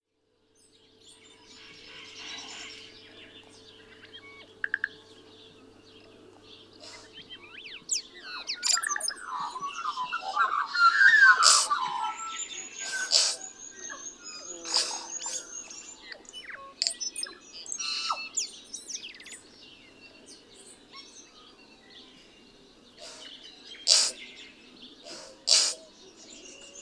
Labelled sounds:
Tui (Prosthemadera novaeseelandiae)
- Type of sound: song
- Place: Maungatautari, Waipa District, Waikato, New Zealand
- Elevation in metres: 500
- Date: 2016-12-13 07:30
- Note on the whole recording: In this recording the usual song structure has collapsed in a show-down between two individuals